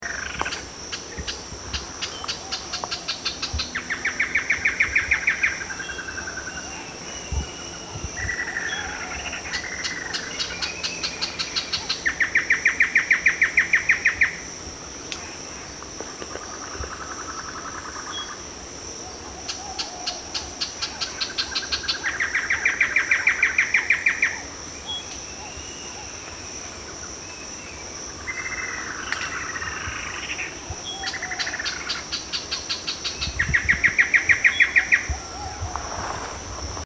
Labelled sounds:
Chattering Gnatwren (Ramphocaenus sticturus)
- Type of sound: song
- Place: Pimenteiras do Oeste, Rondônia, Brazil
- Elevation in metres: 170
- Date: 2020-11-08 09:00